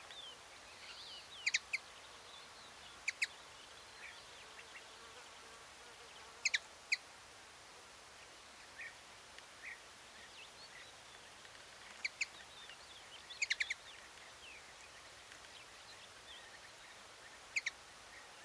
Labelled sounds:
Common Linnet (Linaria cannabina)
- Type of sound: call, flight call
- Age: adult
- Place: Córdoba (near Santa Cruz), Córdoba, Andalucía, Spain
- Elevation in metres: 280
- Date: 2022-07-06
- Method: in the hand